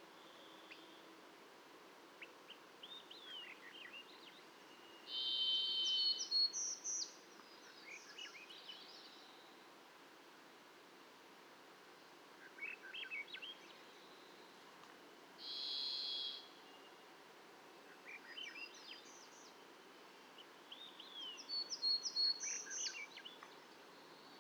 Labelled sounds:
Townsend's Warbler (Setophaga townsendi)
- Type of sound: song